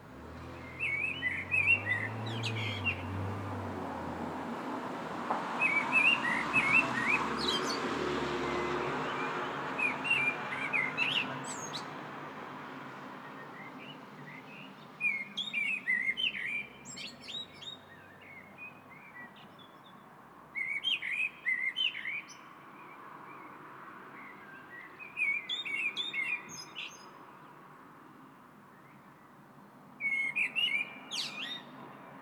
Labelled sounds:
Common Blackbird (Turdus merula)